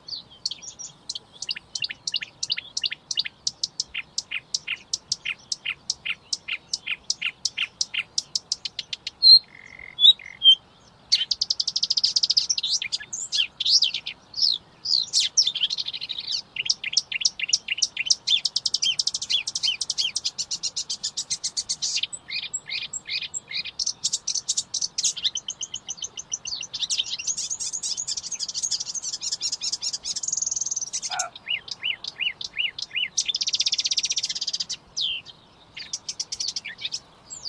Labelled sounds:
Marsh Warbler (Acrocephalus palustris)
- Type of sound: song